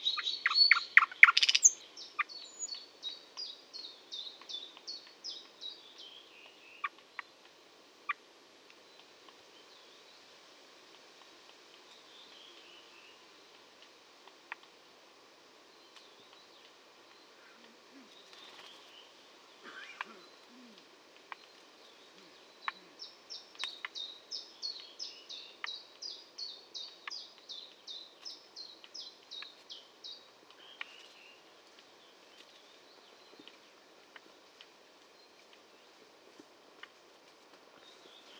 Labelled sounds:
Thrush Nightingale (Luscinia luscinia)
- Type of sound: call, song
- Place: Tähtvere Parish, Tartu maakond, Estonia
- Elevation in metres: 30
- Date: 2020-07-05 22:00